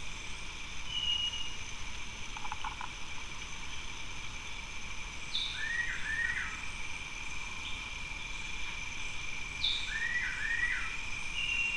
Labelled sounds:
Southern Nightingale-Wren (Microcerculus marginatus)
- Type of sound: song